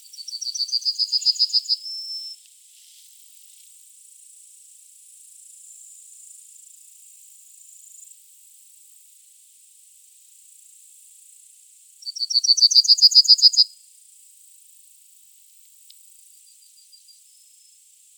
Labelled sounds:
Yellowhammer (Emberiza citrinella)
- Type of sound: song